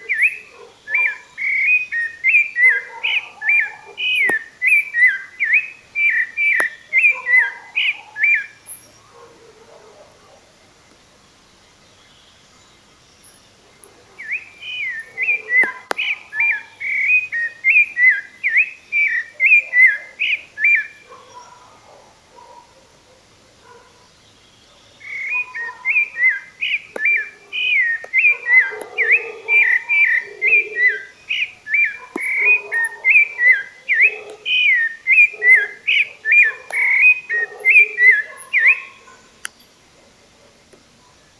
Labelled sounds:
Rufous-bellied Thrush (Turdus rufiventris)
- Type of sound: song